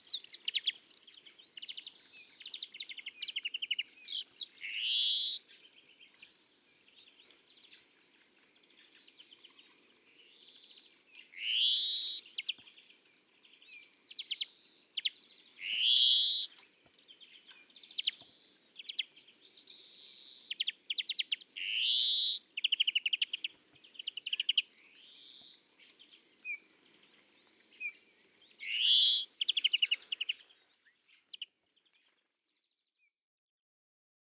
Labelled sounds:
European Greenfinch (Chloris chloris)
- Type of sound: song